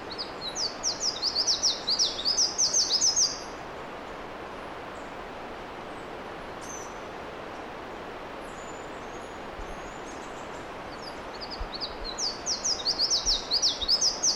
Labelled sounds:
Golden-fronted Whitestart (Myioborus ornatus)